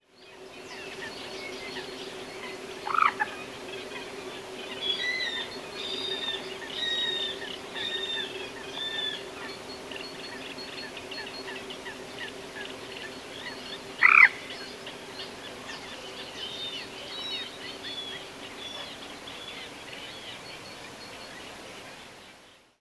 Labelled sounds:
Common Moorhen (Gallinula chloropus)
- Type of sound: call
- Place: Marjal dels Moros (Sagunt), Valencia, Comunidad Valenciana, Spain
- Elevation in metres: 0
- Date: 2020-06-18 06:12